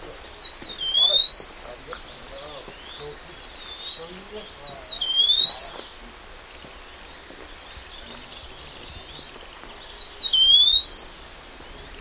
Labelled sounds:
Aberrant Bush Warbler (Horornis flavolivaceus)
- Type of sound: song
- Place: Longcanggou, Yingjing, Sichuan, China
- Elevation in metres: 1800
- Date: 2015-06-09 15:30